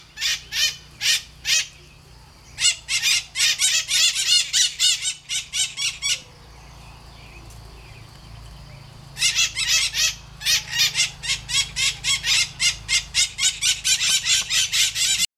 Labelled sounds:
White-eyed Parakeet (Psittacara leucophthalmus)
- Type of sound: song
- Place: Conceição do Mato Dentro, Minas Gerais, Brazil
- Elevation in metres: 650
- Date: 2012-10-19 10:30
- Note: Two individuals viwed feeding palm fruit (Syagrus sp. - licuri), on an antropic zone